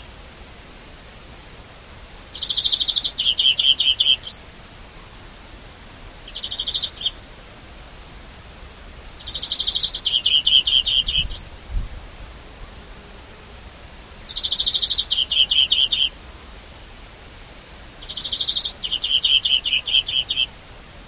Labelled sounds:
European Greenfinch (Chloris chloris)
- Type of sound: song